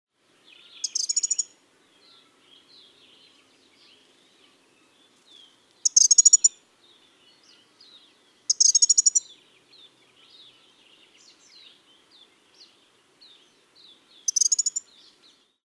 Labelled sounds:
African Dusky Flycatcher (Muscicapa adusta)
- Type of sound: call
- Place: Kirstenbosch Botanical Garden, Cape Town, Western Cape, South Africa
- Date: 2017-10-02 07:00